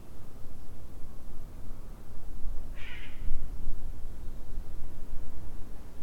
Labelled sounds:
Grey Heron (Ardea cinerea)
- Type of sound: flight call, nocturnal flight call
- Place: Great Britain (near Skelmanthorpe), West Yorkshire, England, United Kingdom
- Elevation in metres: 160
- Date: 2021-04-03 05:31